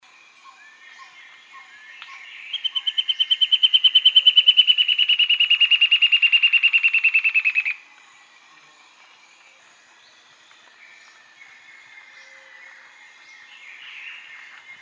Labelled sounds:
White-browed Antbird (Myrmoborus leucophrys)
- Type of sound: song
- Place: Parque Estadual Chandless, Santa Rosa do Purus, Acre, Brazil
- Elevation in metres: 220
- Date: 2008-08-06 7:25
- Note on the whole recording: DCB 627-6, male singing, and a second individual uttered a shorter sentence at a lower volume in the background, probably the female of the pair